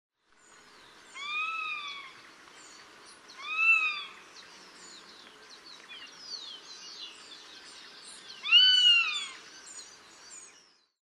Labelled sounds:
Black-and-chestnut Eagle (Spizaetus isidori)
- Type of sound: Call
- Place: Chamicero del Perijá Proaves Reserve, Cesar, Colombia
- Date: 2021-11-12 09:30